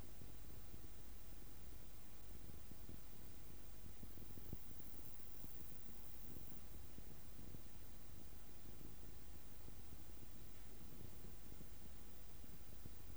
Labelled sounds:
Whitish Meadow Katydid (Conocephalus albescens)
- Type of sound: calling song
- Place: New South Wales, Sydney, Australia
- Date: 1983-01-17